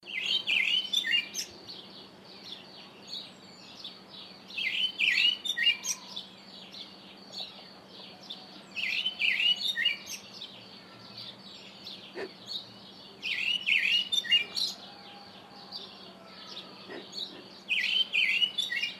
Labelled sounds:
Karoo Thrush (Turdus smithi)
- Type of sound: song
- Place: Graaff-Reinet, Western District, Eastern Cape, South Africa
- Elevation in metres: 750
- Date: 2017-09-13 06:00
- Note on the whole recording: Bird seen and heard calling from a tall tree in a farm garden in the dawn chorus in early spring